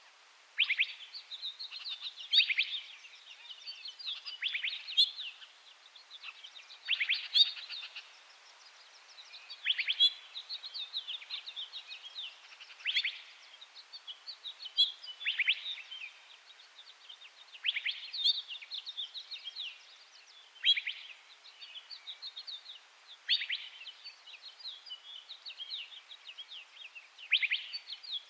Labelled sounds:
Hooded Oriole (Icterus cucullatus)
- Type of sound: call